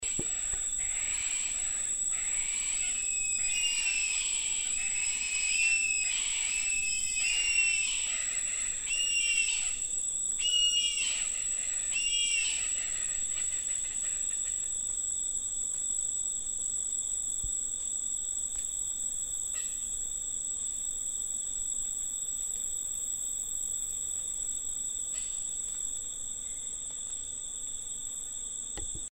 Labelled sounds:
Yellow-headed Caracara (Milvago chimachima)
- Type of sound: llamados?
- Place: Puerto Libertador, Córdoba, Colombia
- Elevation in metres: 90
- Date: 2016-09-05 17:50